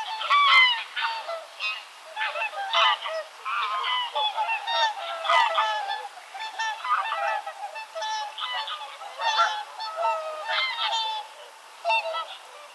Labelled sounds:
Whooper Swan (Cygnus cygnus)